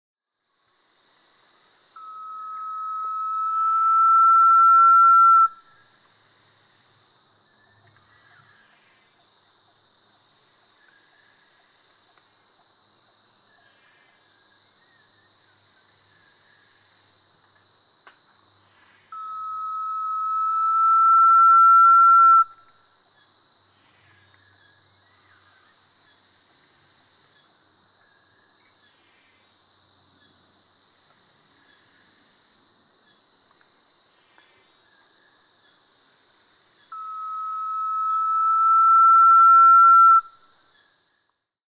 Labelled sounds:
Black-crowned Pitta (Erythropitta ussheri)
- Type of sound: song
- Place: Kawag Danum, Sabah, Borneo, Malaysia
- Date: 2017-02-14 17:30